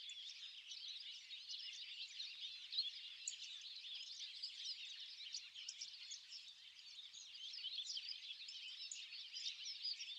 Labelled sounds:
Rustic Bunting (Emberiza rustica)
- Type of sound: subsong